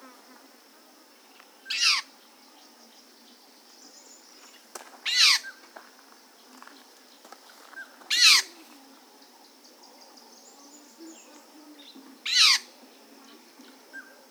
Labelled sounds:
Ashy Starling (Lamprotornis unicolor)
- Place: Kwa Kuchinia, Babati Rural, Manyara Region, Tanzania
- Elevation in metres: 1100
- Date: 2023-04-24 18:00